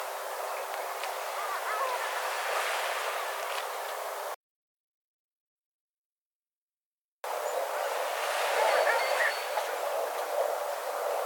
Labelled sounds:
Long-tailed Duck (Clangula hyemalis)
- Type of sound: song
- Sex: male
- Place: Sandy Hook, Monmouth Co., NJ, United States
- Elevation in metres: 0
- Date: 2021-03-12 07:30
- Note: Bay